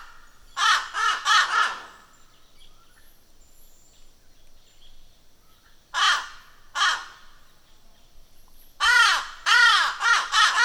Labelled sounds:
White-billed Crow (Corvus woodfordi)
- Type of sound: call